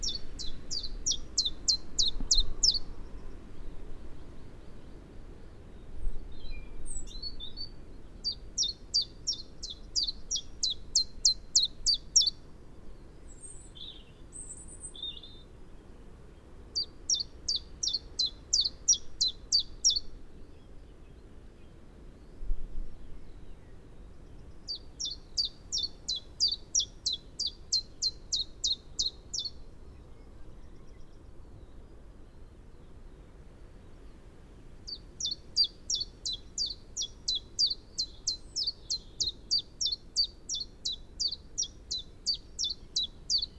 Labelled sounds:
Common Chiffchaff (Phylloscopus collybita)
- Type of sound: song
- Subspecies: collybita
- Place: Ryedale District (near West Lutton), North Yorkshire, England, United Kingdom
- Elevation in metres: 80
- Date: 2023-04-12 07:41